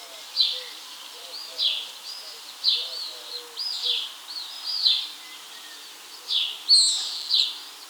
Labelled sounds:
Pallid Swift (Apus pallidus)
- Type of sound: flight call
- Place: Port-Vendres, Pyrénées-Orientales, Occitanie, France
- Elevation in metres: 50
- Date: 2018-05-20 06:30